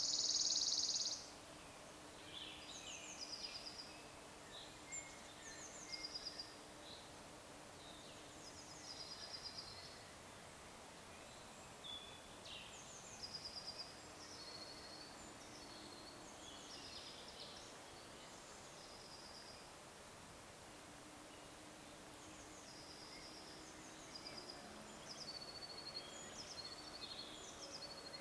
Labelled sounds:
Wood Warbler (Phylloscopus sibilatrix)
- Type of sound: song